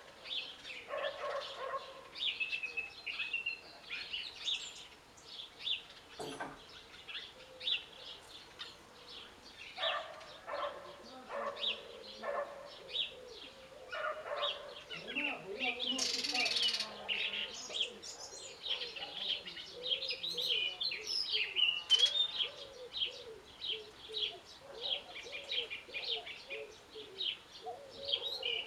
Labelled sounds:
Song Thrush (Turdus philomelos)
- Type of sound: song